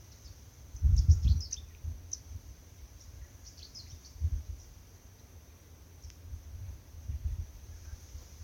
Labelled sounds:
Cetti's Warbler (Cettia cetti)
- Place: Uitkerkse Polders (near Blankenberge), West-Vlaanderen, Vlaams Gewest, Belgium
- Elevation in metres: 0
- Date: 2022-10-15 09:00